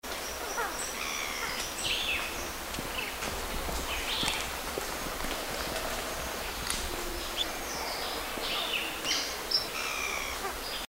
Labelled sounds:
Northern Bentbill (Oncostoma cinereigulare)
- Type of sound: song
- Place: Tikal National Park, entrance road, Peten, Guatemala
- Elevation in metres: 240
- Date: 2013-03-11 10:30
- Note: Unseen bird in dense foliage next to the entrance road